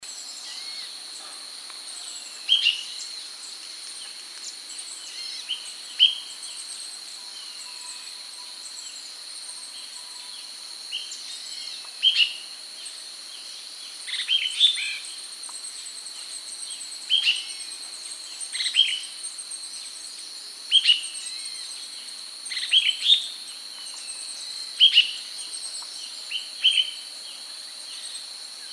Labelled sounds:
Black-throated Bushtit (Aegithalos concinnus)
- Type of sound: call
- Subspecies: annamensis
- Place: east of Ho Tuyen Lam Lake, Dalat Plateau, Lam Ha District, Lâm Đồng, Vietnam
- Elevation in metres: 1500
- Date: 2014-03-04 16:18